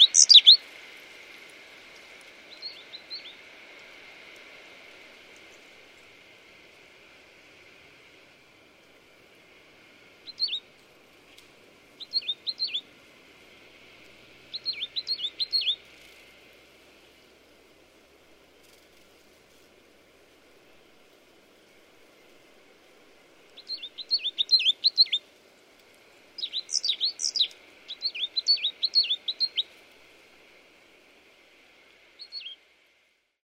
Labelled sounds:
Coal Tit (Periparus ater)